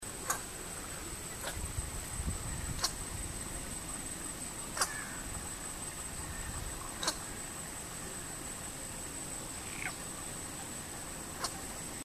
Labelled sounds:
Indian Pond Heron (Ardeola grayii)
- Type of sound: call
- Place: Kalapet, Villupuram, Tamil Nadu, India
- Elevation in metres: 30
- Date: 2014-09-08 18:00
- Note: Was the recording modified significantly? No. Habitat: A semi polluted Pond surrounded by a degraded scrub jungle